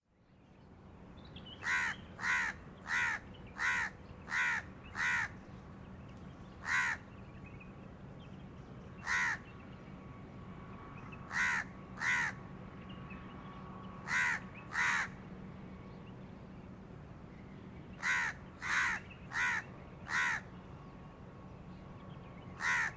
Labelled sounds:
House Crow (Corvus splendens)
- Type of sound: alarm call, call
- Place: Lulu Island, Abu Dhabi, United Arab Emirates
- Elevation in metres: 0
- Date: 2017-03-03 07:30
- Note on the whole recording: Pair of birds perched in trees, calling to one another and making short flights